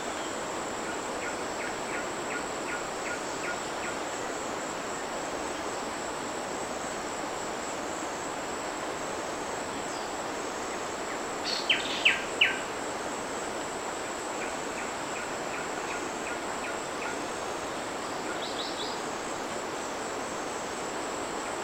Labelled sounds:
Pin-striped Tit-Babbler (Mixornis gularis)